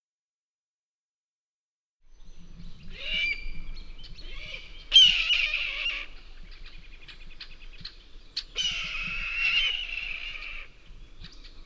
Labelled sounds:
Red-tailed Hawk (Buteo jamaicensis)
- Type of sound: call, song
- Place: Vanderhoof, Bulkley-Nechako, British Columbia, Canada
- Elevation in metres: 750
- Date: 2017-06-02 12:30
- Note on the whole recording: Actually a pair of Red-tailed Hawks - the mic was pointed at the bird perched atop a tree, the mate was flying around. The birds were on the edge of "Nancy's Pond" (a small marsh) an adjacent farm field and big section of mixed forest, all very close to the edge of Nulki Lake